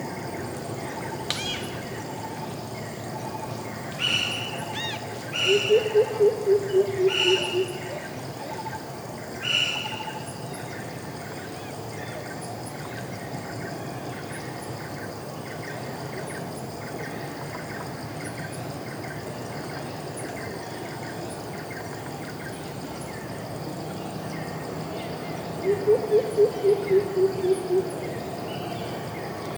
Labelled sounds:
Greater Coucal (Centropus sinensis)
- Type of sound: song